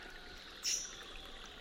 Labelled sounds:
Nelicourvi Weaver (Ploceus nelicourvi)
- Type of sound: call
- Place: Mantadia trail, Mantadia NP, Toamasina Prov., Madagascar
- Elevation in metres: 950
- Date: 2017-11-05 09:30